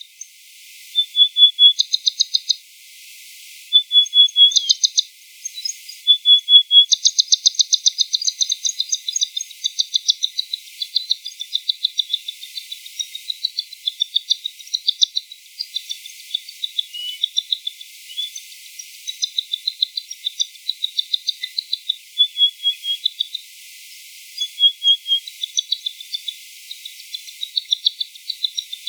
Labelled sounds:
Cloud Cisticola (Cisticola textrix)
- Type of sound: flight call
- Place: Klerksdorp, Southern DC, North West, South Africa
- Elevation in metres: 1500
- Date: 2019-02-16 09:00
- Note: Calling above fallow lands. Call followed by descending call as bird flies downwards